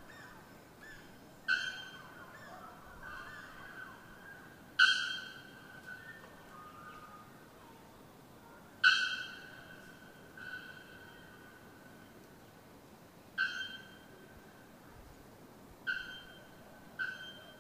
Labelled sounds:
Bare-throated Bellbird (Procnias nudicollis)
- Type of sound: song